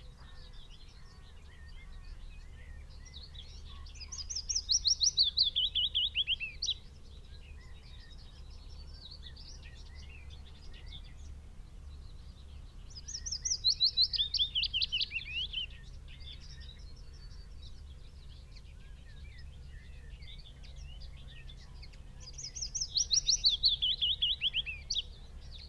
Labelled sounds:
Willow Warbler (Phylloscopus trochilus)
- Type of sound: song